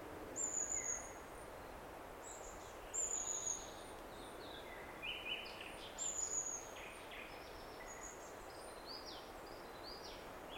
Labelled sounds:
Long-tailed Tit (Aegithalos caudatus)
- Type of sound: call